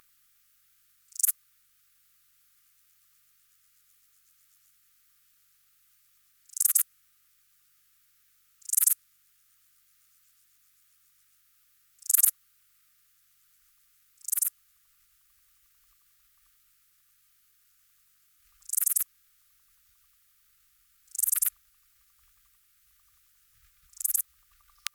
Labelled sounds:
Zapatero's Saddle Bush-cricket (Albarracinia zapaterii)
- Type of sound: calling song
- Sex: male
- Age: adult
- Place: Teruel, Sierra de Penaroya, Spain
- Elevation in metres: 1900
- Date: 1980-09-10 14:00
- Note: Filename: edza8022.wav; light: sun; tape no.: U20/80g; oder CH2033, CH2038,CH2039